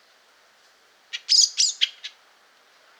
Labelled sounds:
Fieldfare (Turdus pilaris)
- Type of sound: alarm call
- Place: Oberhavel (near Stechlin), Brandenburg, Germany
- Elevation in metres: 70
- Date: 2021-08-01 15:40
- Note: bird sat in willow; about 8m over ground; Tascam DR-100 MKiii + 40cm parabola; wav: 48 kHz 24 bit; 3s; mp3: 320 kbps; HP 1000 Hz 12 dB; 3s